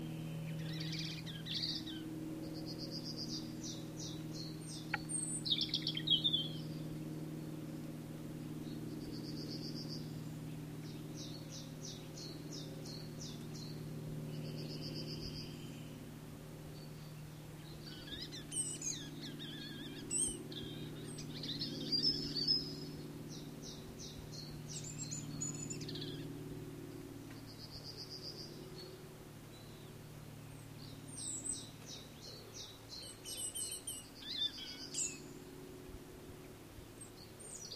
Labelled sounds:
European Robin (Erithacus rubecula)
- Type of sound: song
- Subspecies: rubecula
- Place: Nassau near Weikersheim, Germany
- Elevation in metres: 290
- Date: 2012-04-06 09:35
- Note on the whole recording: Abnormal song, normal Robin in the background.Same bird as XC98361&XC983632